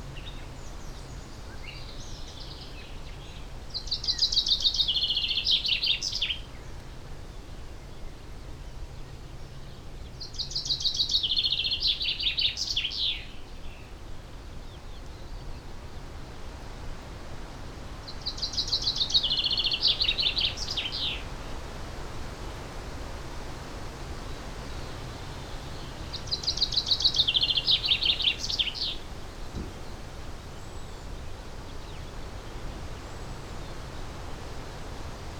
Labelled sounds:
Common Chaffinch (Fringilla coelebs)
- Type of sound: song